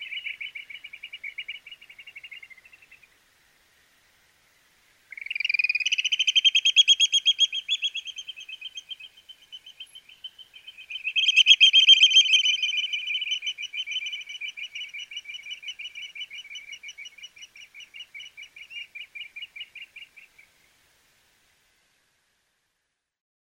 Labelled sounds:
Blackish Oystercatcher (Haematopus ater)